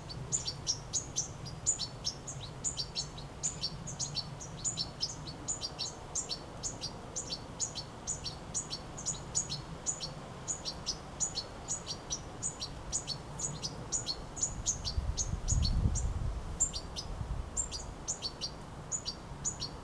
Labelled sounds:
European Goldfinch (Carduelis carduelis)